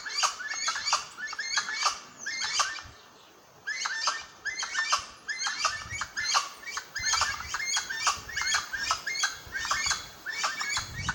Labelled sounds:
Grey-headed Chachalaca (Ortalis cinereiceps)
- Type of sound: alarm call